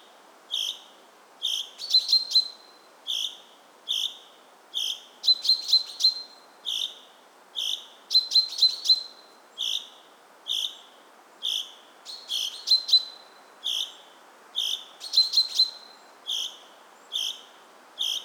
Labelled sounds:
Common Chaffinch (Fringilla coelebs)